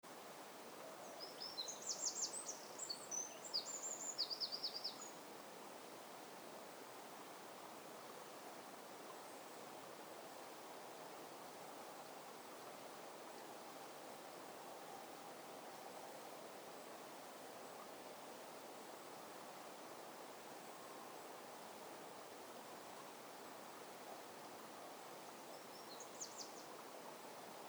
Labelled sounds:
Eurasian Wren (Troglodytes troglodytes)
- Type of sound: song
- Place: Bobingen / Schwettinger -in Bayern, Germany
- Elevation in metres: 516
- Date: 2018-11-10